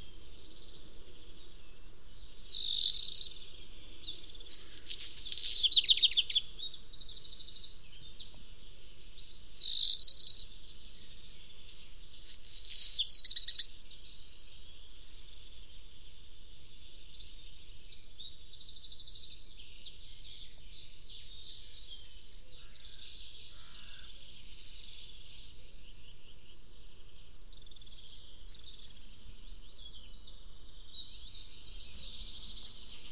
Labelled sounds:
Black Redstart (Phoenicurus ochruros)
- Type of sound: song